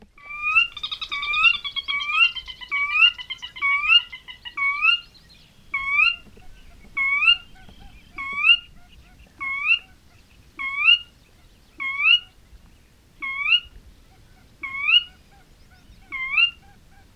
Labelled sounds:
Sora (Porzana carolina)
- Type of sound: call
- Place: Bowdoin National Wildlife Refuge, Phillips Co., Montana, United States
- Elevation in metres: 700
- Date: 2015-05-29 10:47